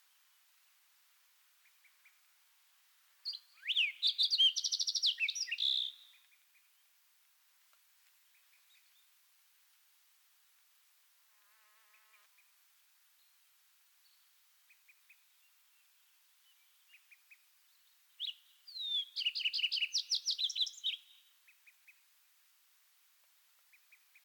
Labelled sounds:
Thick-billed Fox Sparrow (Passerella megarhyncha)
- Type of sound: song